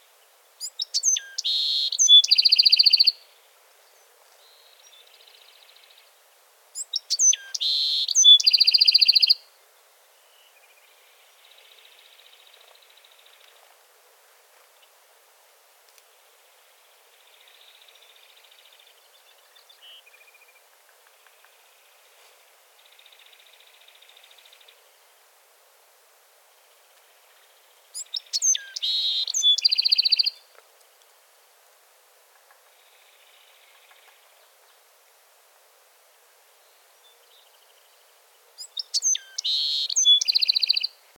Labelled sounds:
Bewick's Wren (Thryomanes bewickii)
- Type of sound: song